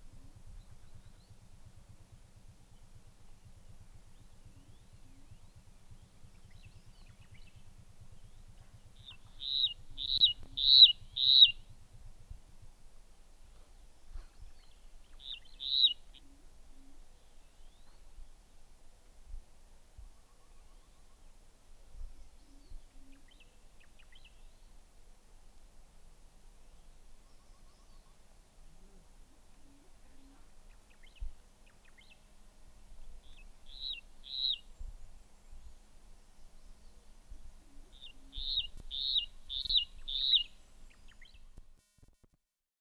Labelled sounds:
Javan Bush Warbler (Locustella montis)
- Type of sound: song